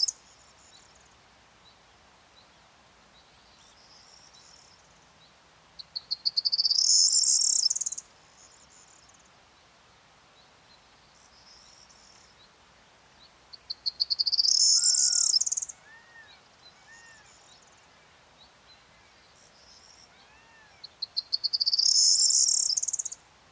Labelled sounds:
Corn Bunting (Emberiza calandra)
- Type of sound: song